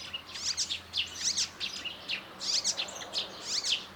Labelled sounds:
Icterine Warbler (Hippolais icterina)
- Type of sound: song
- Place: Gedser, Danmarksgade, Denmark
- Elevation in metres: 8
- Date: 2017-05-26 07:31